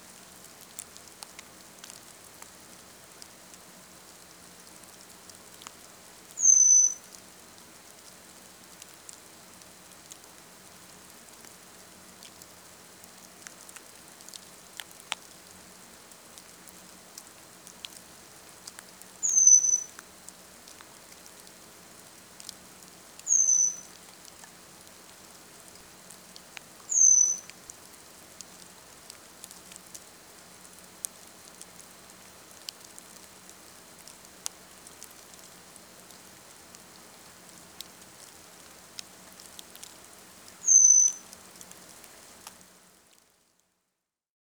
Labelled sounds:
Blue Whistling Thrush (Myophonus caeruleus)
- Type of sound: call